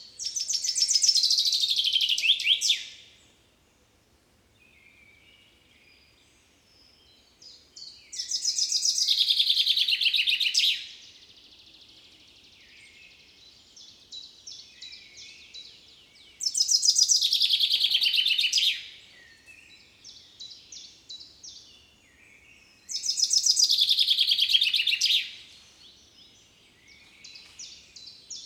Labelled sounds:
Common Chaffinch (Fringilla coelebs)
- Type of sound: song